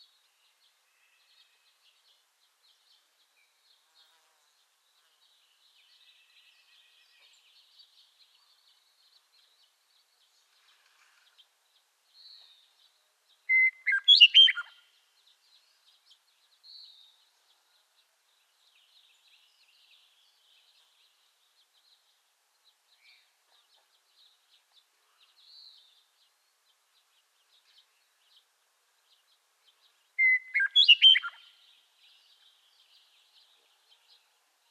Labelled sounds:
Western Meadowlark (Sturnella neglecta)
- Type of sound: song